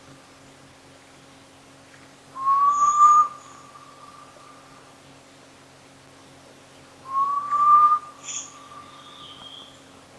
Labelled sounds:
Hill Partridge (Arborophila torqueola)
- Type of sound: song